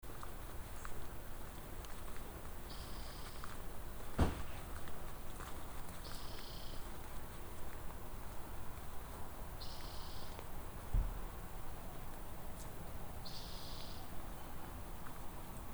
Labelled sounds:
Spotted Towhee (Pipilo maculatus)
- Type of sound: song
- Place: UBC campus, north shore, Vancouver, BC, Canada
- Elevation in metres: 50
- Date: 2009-07-27 7:00